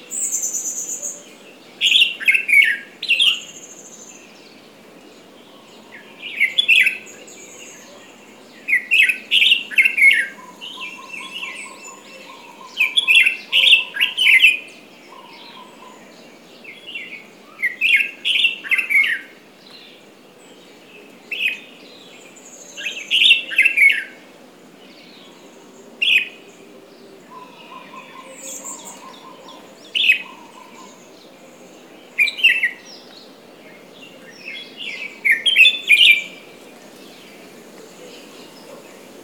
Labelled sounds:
Red-whiskered Bulbul (Pycnonotus jocosus)